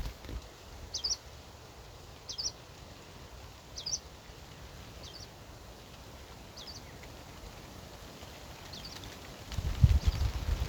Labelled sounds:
Hume's Leaf Warbler (Phylloscopus humei)
- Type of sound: call
- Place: Gräsgård, Öland, Sweden
- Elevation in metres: 10
- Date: 2022-09-30 00:00